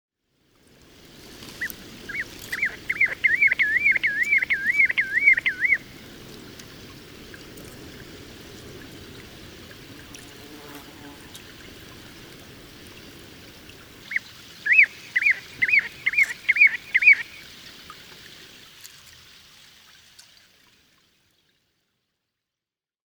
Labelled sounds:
Common Ringed Plover (Charadrius hiaticula)
- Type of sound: song
- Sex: male
- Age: adult
- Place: Folldal kommune, Innlandet, Norway
- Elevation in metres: 1000
- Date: 2021-06-01 16:26